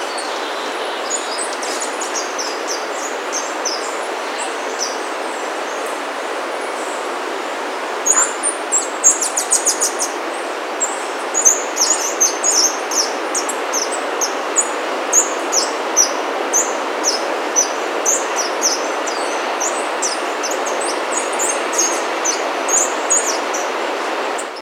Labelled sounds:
Green-and-white Hummingbird (Elliotomyia viridicauda)